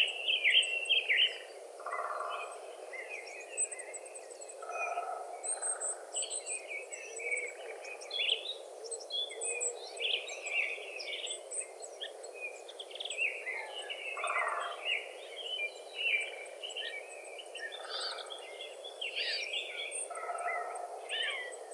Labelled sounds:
Goldcrest (Regulus regulus)
- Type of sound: call